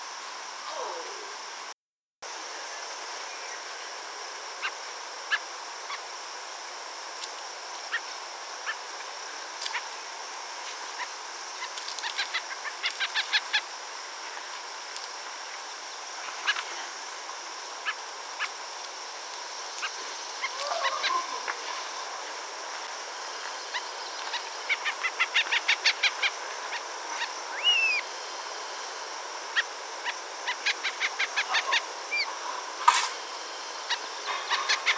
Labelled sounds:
Canada Jay (Perisoreus canadensis)
- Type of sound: song